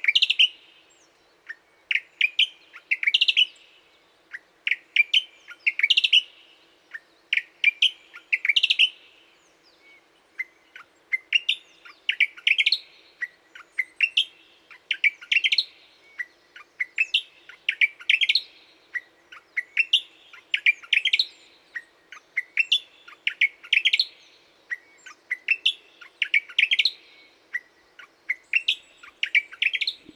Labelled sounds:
Gray's Grasshopper Warbler (Helopsaltes fasciolatus)
- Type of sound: song